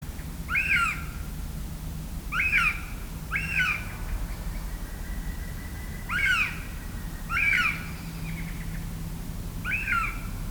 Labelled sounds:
Eurasian Jay (Garrulus glandarius)
- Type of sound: song
- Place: Urzhumka, Zvenigovsky District, Mari El Republic, Russian Federation
- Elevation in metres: 60
- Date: 2014-03-30 09:30